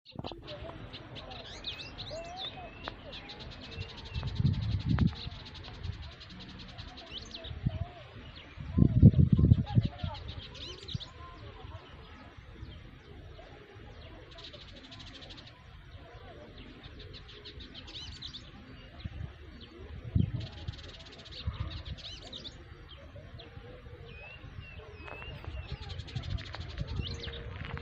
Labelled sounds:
Village Indigobird (Vidua chalybeata)
- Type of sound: imitation, mimicry/imitation
- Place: Tarakea, Rombo, Kilimanjaro Region, Tanzania
- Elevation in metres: 1600
- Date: 2021-02-25 16:18